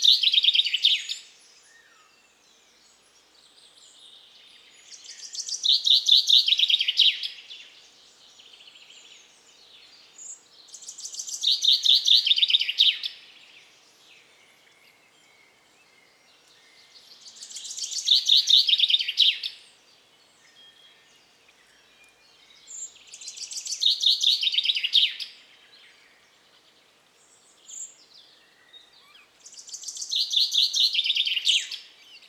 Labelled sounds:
Common Chaffinch (Fringilla coelebs)
- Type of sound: song